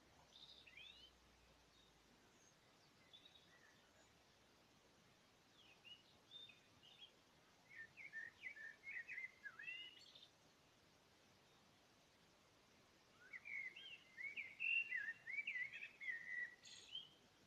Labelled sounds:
Common Blackbird (Turdus merula)
- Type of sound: song